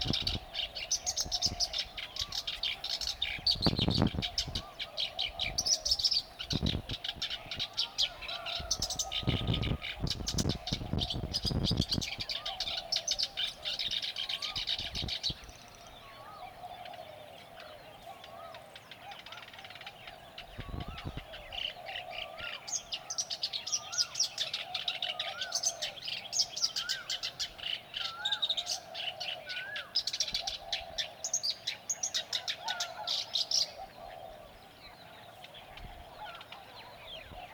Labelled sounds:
Black-browed Reed Warbler (Acrocephalus bistrigiceps)
- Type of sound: song